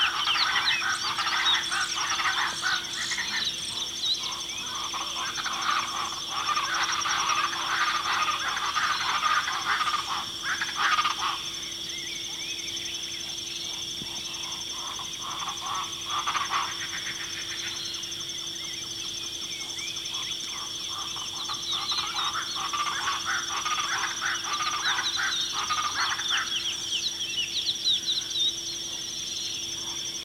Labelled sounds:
Black-billed Seed Finch (Sporophila atrirostris)
- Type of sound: song